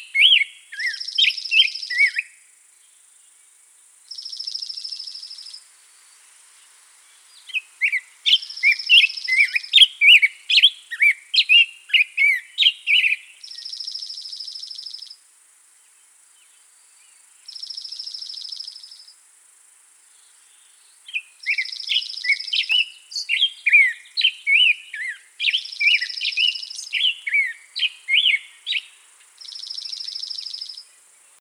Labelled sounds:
Black-headed Grosbeak (Pheucticus melanocephalus)
- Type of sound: song